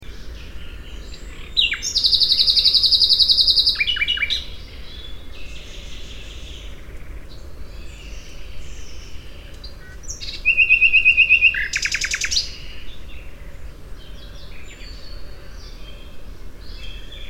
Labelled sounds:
Common Nightingale (Luscinia megarhynchos)
- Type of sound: song
- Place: Pouzols, Hérault, Languedoc-Roussillon, France
- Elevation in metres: 40
- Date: 2013-05-20 08:00
- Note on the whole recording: c'est magnifique. Parabole et Tascam DR05